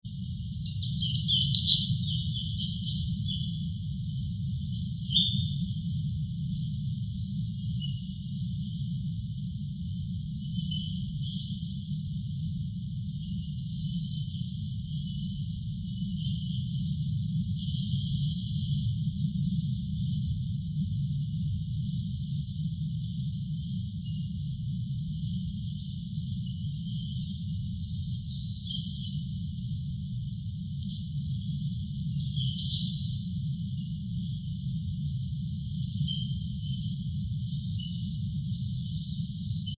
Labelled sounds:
Scrub Euphonia (Euphonia affinis)
- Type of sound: song
- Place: Barra de Santiago, Jujutla, Ahuachapan, El Salvador
- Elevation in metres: 10
- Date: 2014-05-15 10:45